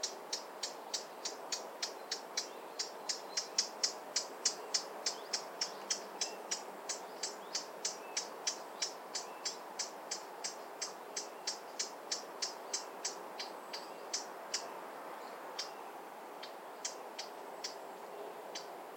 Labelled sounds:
Eurasian Blackcap (Sylvia atricapilla)